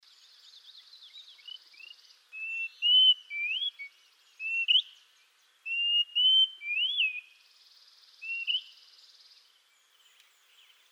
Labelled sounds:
Greater Pewee (Contopus pertinax)
- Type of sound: song
- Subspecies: pertinax
- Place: Rucker Canyon, Chiricahua Mountains, United States
- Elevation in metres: 1800
- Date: 2015-05-31 07:01
- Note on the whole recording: singing from the top of a 25m dead conifer in rather open, partly burned area; just a few of the little trills, including one at the very start; 1st recording of Individual No 1 on this date; like dawn song, but after sunrise